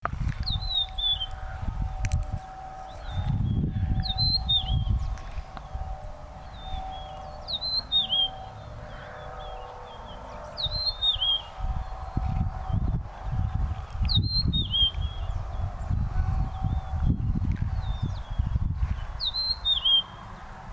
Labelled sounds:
Rufous-naped Lark (Mirafra africana)
- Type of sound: call
- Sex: male
- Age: adult
- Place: Polokwane NR ringsite, Polokwane, Limpopo, South Africa
- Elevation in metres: 1300
- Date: 2020-03-07 10:30